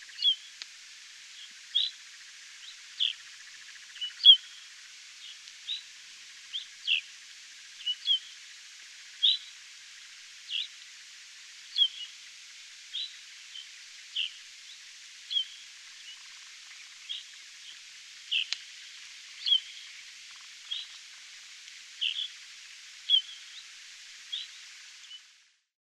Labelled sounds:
Plain-backed Pipit (Anthus leucophrys)
- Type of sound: song